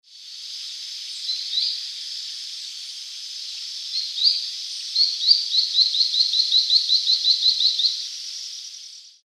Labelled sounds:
Azara's Spinetail (Synallaxis azarae)
- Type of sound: song
- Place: Acambuco, Tartagal, Salta, Argentina
- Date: 2005-02-10